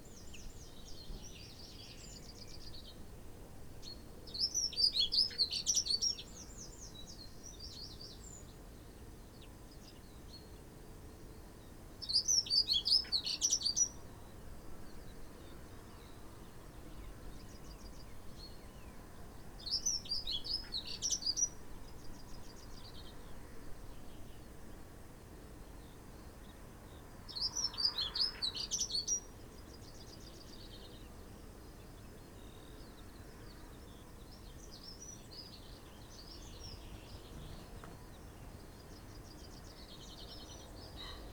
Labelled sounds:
Dunnock (Prunella modularis)
- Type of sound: song